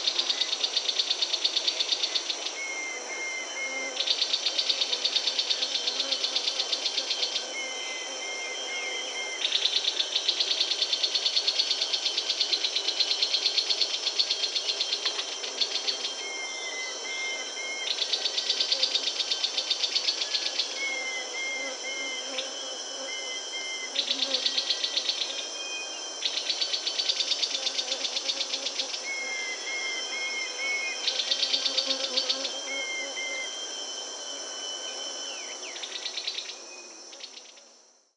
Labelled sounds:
Short-tailed Babbler (Pellorneum malaccense)